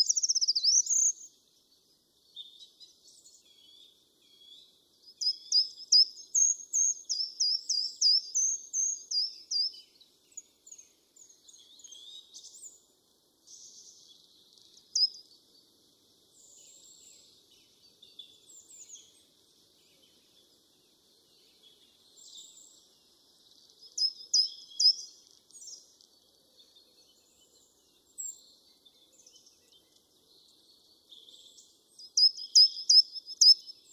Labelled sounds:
Short-toed Treecreeper (Certhia brachydactyla)